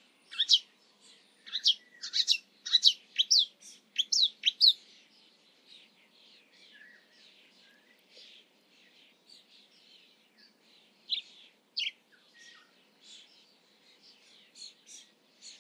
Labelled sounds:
Marsh Warbler (Acrocephalus palustris)
- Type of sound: song